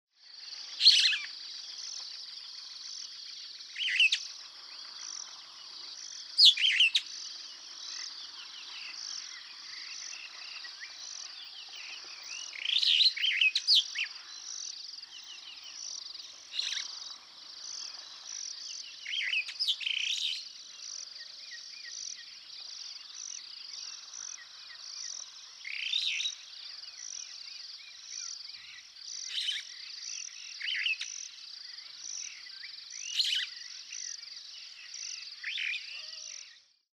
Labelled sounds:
Superb Starling (Lamprotornis superbus)
- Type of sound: song
- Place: Kilimanjaro Golf and Wildlife Estate, Usa River, Arusha, Tanzania
- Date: 2019-10-29 05:15